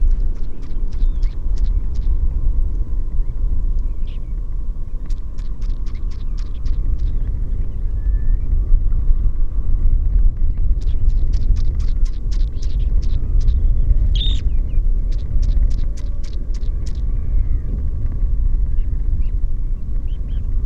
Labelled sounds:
Dunlin (Calidris alpina)
- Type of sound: cough
- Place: Ireland (near Tacumshane), Wexford, County Wexford, Ireland
- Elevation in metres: 0
- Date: 2021-08-25 16:30